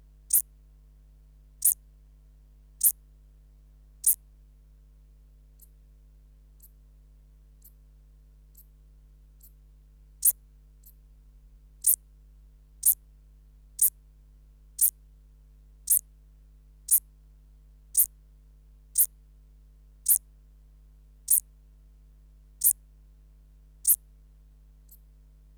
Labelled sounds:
Uvarov's Marbled Bush-cricket (Eupholidoptera uvarovi)
- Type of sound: calling song